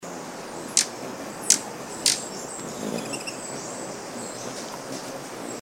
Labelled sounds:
Lesser Violetear (Colibri cyanotus)
- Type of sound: flight call
- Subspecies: cyanotus
- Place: Tandayapa Bird Lodge, Tandayapa Valley, Pichincha, Ecuador
- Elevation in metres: 1750
- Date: 2007-03-02 18:06